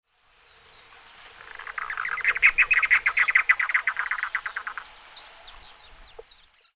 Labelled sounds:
Chotoy Spinetail (Schoeniophylax phryganophilus)
- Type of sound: canto
- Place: Estrada próximo à ponte, Brazil
- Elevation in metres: 750
- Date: 2019-02-02 17:25